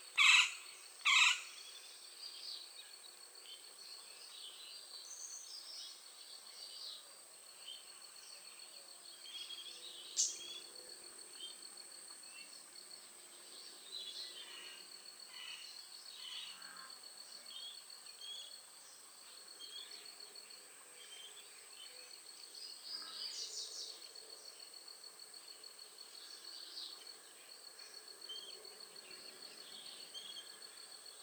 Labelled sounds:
Northern Beardless Tyrannulet (Camptostoma imberbe)
- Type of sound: call